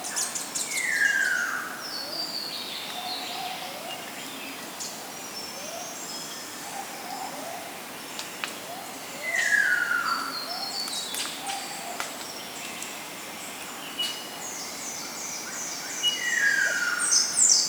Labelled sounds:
Greater Sooty Owl (Tyto tenebricosa)
- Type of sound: call
- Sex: male
- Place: Whian Whian, Lismore City Council, New South Wales, Australia
- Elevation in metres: 320
- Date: 2020-03-22 06:30
- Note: rainforest margin